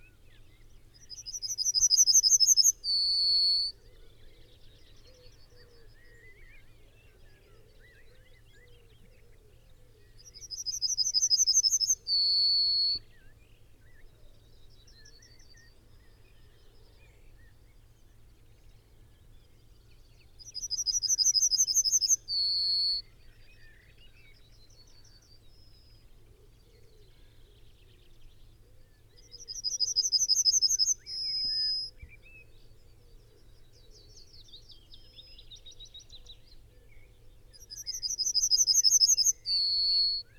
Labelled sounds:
Yellowhammer (Emberiza citrinella)
- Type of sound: song